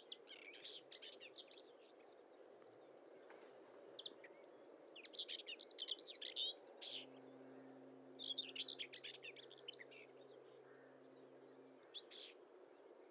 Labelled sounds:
Common Whitethroat (Curruca communis)